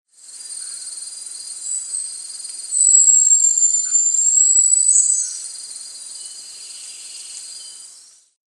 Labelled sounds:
Red-banded Fruiteater (Pipreola whitelyi)
- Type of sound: song
- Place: Upper escalera, Bolivar, Venezuela
- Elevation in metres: 1000
- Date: 2002-08-01 07:30
- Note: ID certainty 100%. (Archiv. tape 157 side A track 29 seq. A)